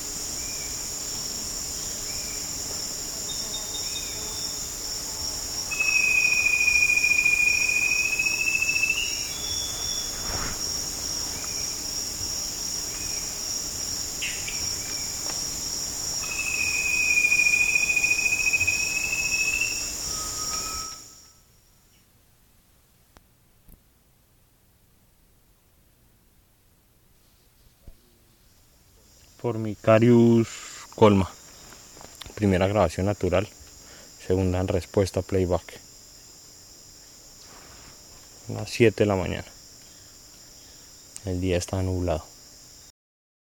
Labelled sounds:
Rufous-capped Antthrush (Formicarius colma)